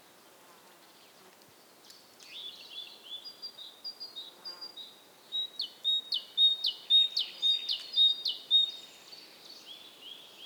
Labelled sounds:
Great Tit (Parus major)
- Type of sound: song